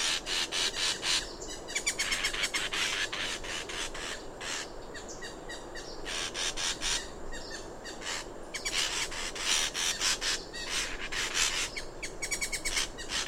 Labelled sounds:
Red-throated Ant Tanager (Habia fuscicauda)
- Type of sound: alarm call